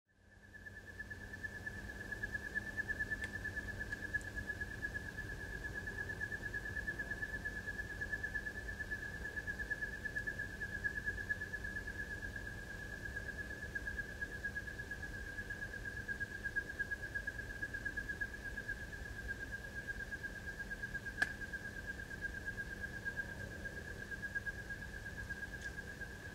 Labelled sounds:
Common Goldeneye (Bucephala clangula)
- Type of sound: nocturnal flight call
- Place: Knockabbey, Louth, County Louth, Ireland
- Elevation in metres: 40
- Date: 2021-11-22 22:00